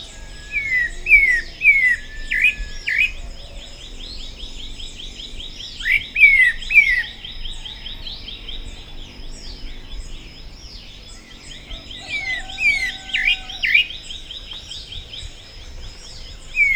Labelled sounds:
Pale-breasted Thrush (Turdus leucomelas)
- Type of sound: song